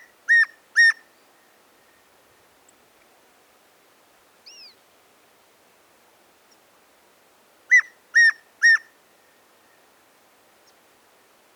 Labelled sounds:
Tawny Antpitta (Grallaria quitensis)
- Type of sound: song